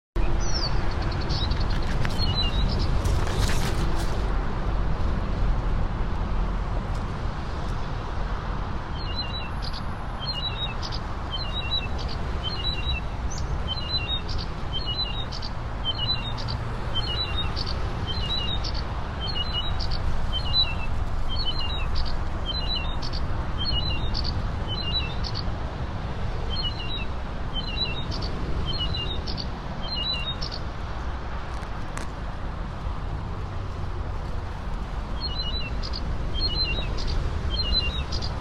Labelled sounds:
Blyth's Reed Warbler (Acrocephalus dumetorum)
- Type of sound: song
- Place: Waddinxveen, Waddinxveen, Zuid-Holland, Netherlands
- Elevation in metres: 0
- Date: 2021-06-16 05:15